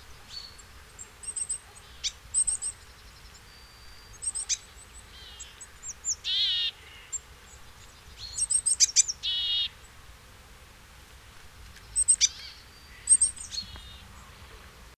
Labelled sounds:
Willow Tit (Poecile montanus)
- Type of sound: alarm call